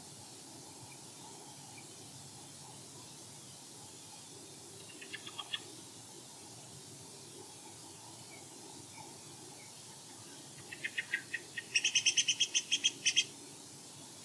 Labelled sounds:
Song Thrush (Turdus philomelos)
- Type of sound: alarm call